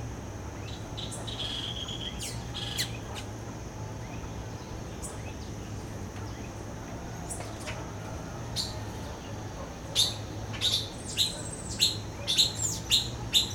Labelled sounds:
Melodious Blackbird (Dives dives)